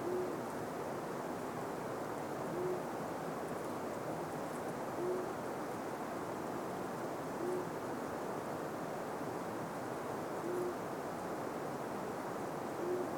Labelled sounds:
Long-eared Owl (Asio otus)
- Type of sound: song